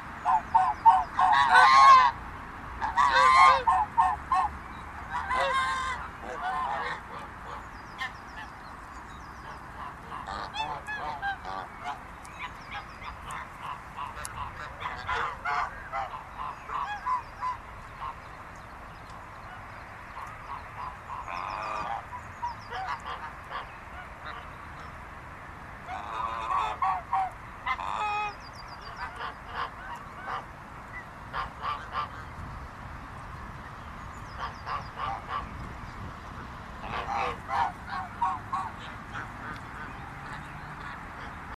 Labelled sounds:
Swan Goose (Anser cygnoides)
- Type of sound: call
- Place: Genneper Parken, Eindhoven, Noord-Brabant, Netherlands
- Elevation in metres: 20
- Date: 2019-04-17 17:05
- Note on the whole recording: Hybrid Swan Goose (Anser cygnoides) with Domestic geese (Anser anser domesticus)